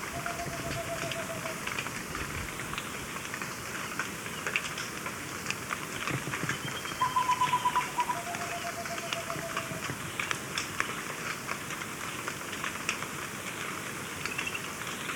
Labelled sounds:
White-throated Screech Owl (Megascops albogularis)
- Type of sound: duet